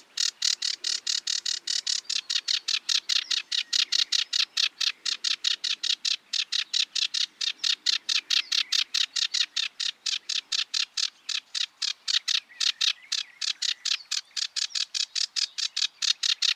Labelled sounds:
Sedge Warbler (Acrocephalus schoenobaenus)
- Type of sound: song